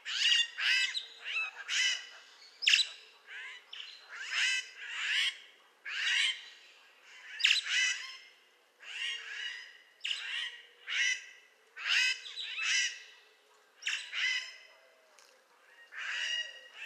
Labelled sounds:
Mexican Cacique (Cassiculus melanicterus)
- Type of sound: call